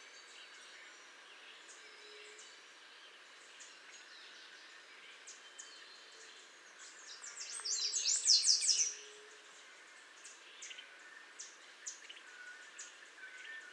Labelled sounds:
Chestnut-capped Warbler (Basileuterus delattrii)